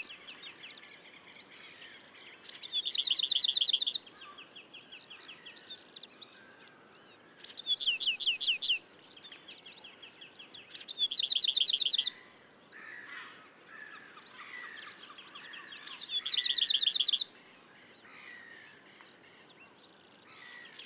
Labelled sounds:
Grass Wren (Cistothorus platensis)